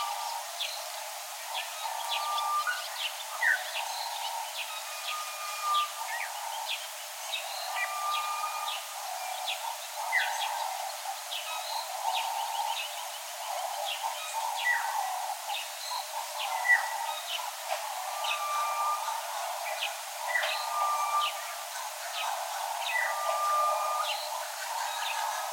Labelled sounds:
Grey-headed Bushshrike (Malaconotus blanchoti)
- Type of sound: call